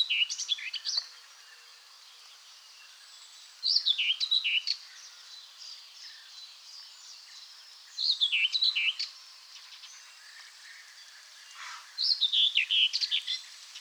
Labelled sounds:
Common Whitethroat (Curruca communis)
- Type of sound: song